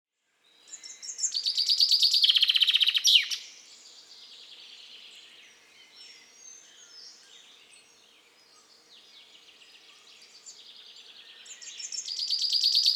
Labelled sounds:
Common Chaffinch (Fringilla coelebs)
- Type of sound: song
- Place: Velyki Berehy, Berehivs'kyi district, Zakarpattia Oblast, Ukraine
- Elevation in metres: 130
- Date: 2023-04-29 11:55